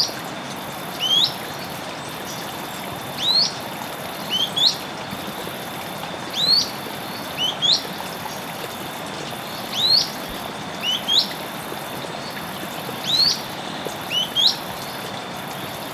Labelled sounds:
Ochre-cheeked Spinetail (Synallaxis scutata)
- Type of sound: song